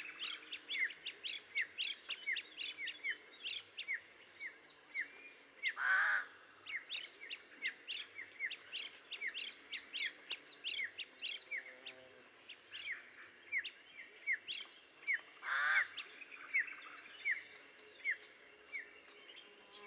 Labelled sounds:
Black-winged Oriole (Oriolus nigripennis)
- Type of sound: call
- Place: Kakum NP, Ghana
- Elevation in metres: 140
- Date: 2017-11-05 08:11